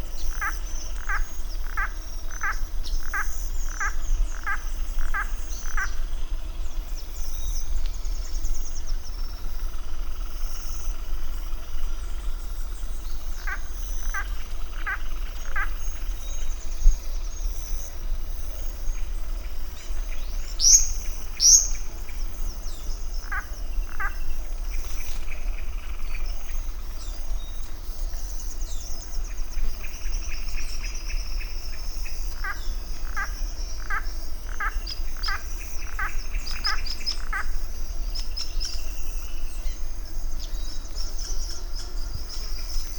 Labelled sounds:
Rio de Janeiro Antbird (Cercomacra brasiliana)
- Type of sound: song